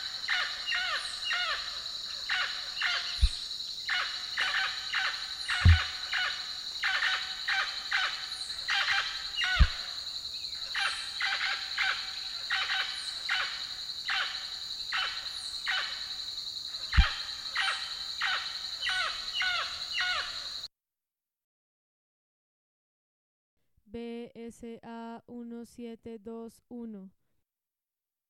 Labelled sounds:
Southern Mealy Amazon (Amazona farinosa)